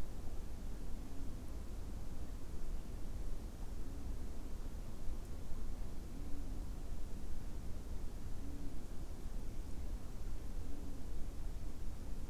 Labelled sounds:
Long-eared Owl (Asio otus)